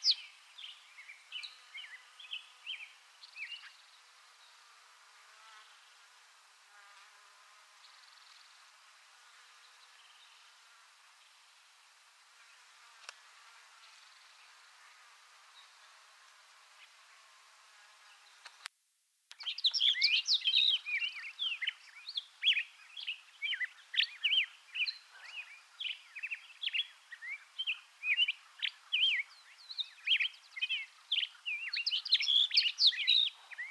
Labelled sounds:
Bell's Sparrow (Artemisiospiza belli)
- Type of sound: song